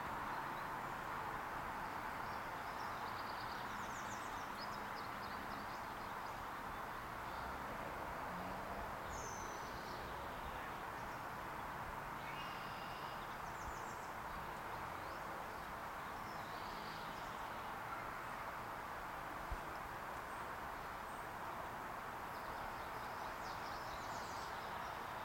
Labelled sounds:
American Redstart (Setophaga ruticilla)
- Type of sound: song